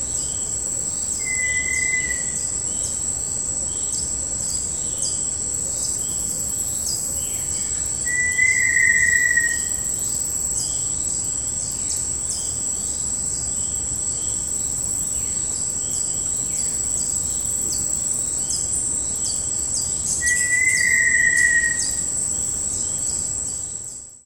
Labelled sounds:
Little Tinamou (Crypturellus soui)
- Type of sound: song